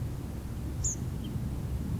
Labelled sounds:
Tree Pipit (Anthus trivialis)
- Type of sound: flight call
- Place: Tessenderlo, Limburg, Vlaanderen, Belgium
- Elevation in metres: 30
- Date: 2017-09-30 08:06